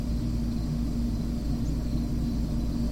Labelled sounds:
American Redstart (Setophaga ruticilla)
- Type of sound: nocturnal flight call
- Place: Dover, Kent County, Delaware, United States
- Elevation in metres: 10
- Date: 2016-08-08 04:00